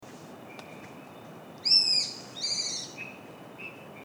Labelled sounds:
Javan Scops Owl (Otus angelinae)
- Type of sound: call, song
- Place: Gunung Gede National Park, Java, Indonesia
- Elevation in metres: 1800
- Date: 2012-11-05 05:00